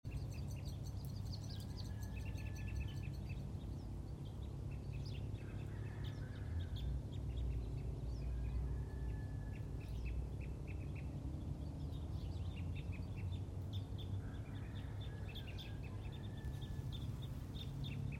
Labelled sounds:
Red Crossbill (Loxia curvirostra)
- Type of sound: call
- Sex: male
- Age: adult
- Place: Pearblossom Park (near Pearblossom), Los Angeles County, California, United States
- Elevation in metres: 950
- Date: 2023-02-10 07:30